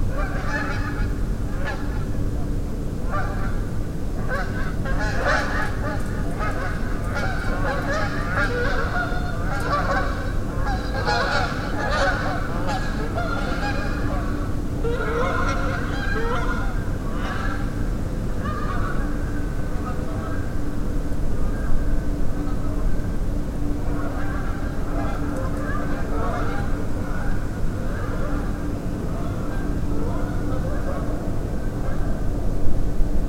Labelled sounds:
Canada Goose (Branta canadensis)
- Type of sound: nocturnal flight call